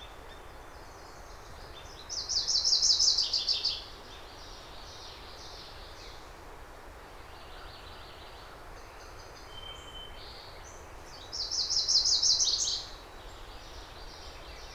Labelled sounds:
MacGillivray's Warbler (Geothlypis tolmiei)
- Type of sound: song